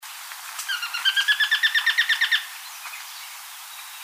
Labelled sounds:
Black-bellied Antwren (Formicivora melanogaster)
- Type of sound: canto
- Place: Reservas legais/Brandão, Cuite-PB, Paraíba, Brazil
- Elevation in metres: 450
- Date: 2014-04-26 05:25